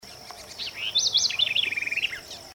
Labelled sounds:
House Wren (Troglodytes aedon)
- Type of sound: song
- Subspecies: striatulus
- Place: Finca Getsemani - Garzón, Huila, Colombia
- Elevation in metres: 1500
- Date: 2021-02-12 15:00